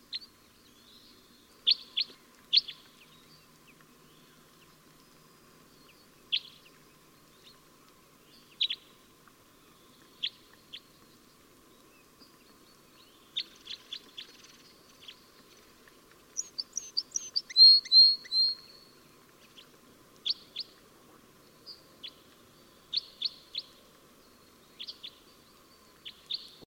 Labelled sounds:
Red Crossbill (Loxia curvirostra)